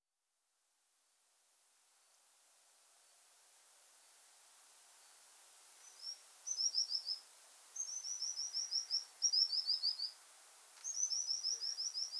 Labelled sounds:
Common Sandpiper (Actitis hypoleucos)
- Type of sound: nocturnal flight call
- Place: Ida Gerhard, Netherlands
- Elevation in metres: 10
- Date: 2023-08-12 02:33